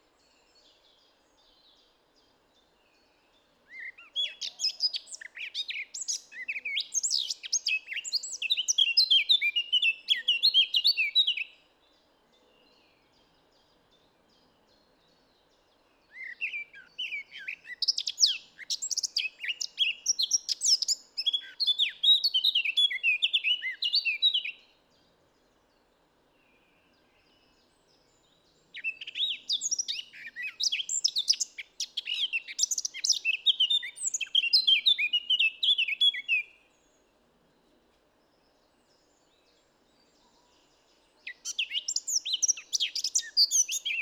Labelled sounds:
Eurasian Blackcap (Sylvia atricapilla)
- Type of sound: song